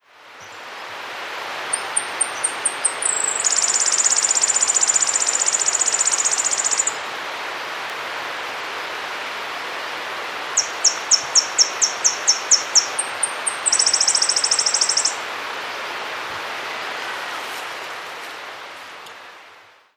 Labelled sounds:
Gansu Leaf Warbler (Phylloscopus kansuensis)
- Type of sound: song
- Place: Beishan National Forest Park, Haidong, Qinghai, China
- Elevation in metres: 3200
- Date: 2018-09-22 15:00